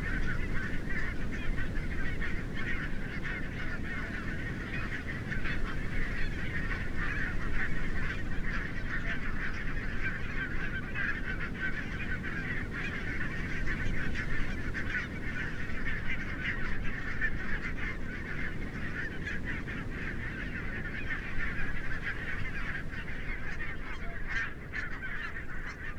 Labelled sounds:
Barnacle Goose (Branta leucopsis)